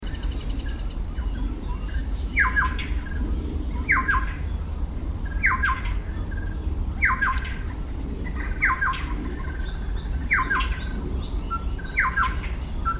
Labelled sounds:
Yellow-crowned Gonolek (Laniarius barbarus)
- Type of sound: song
- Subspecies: barbarus
- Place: Forêt de Bängr-Weoogo, Ouagadougou, Burkina Faso
- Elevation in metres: 290
- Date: 2011-05-14 09:40